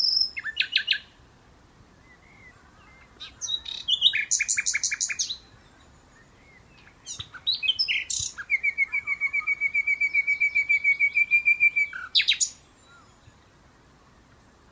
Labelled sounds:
Common Nightingale (Luscinia megarhynchos)
- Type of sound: song